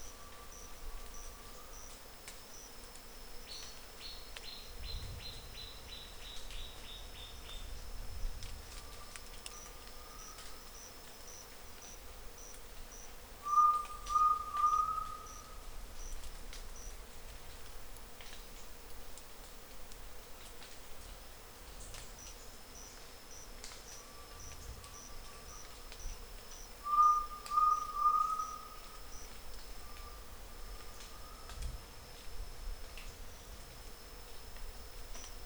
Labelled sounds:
Undulated Tinamou (Crypturellus undulatus)
- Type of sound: song